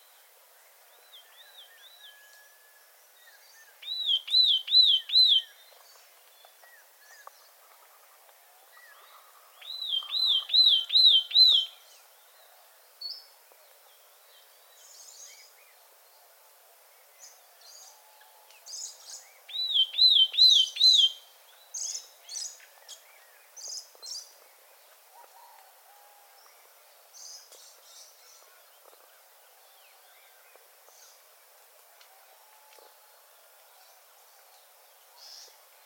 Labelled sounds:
Broad-billed Flycatcher (Myiagra ruficollis)
- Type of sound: call
- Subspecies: ruficollis
- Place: Pantar Island, mangrove near Maliang, Indonesia
- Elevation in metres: 10
- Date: 2013-11-05 05:51
- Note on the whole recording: Two birds, near a nest, same as on XC177483 & XC177485 Possibly alarm call Highpass filter (with 'cutoff frequency' at 500 Hz and 'rolloff' at 48 dB)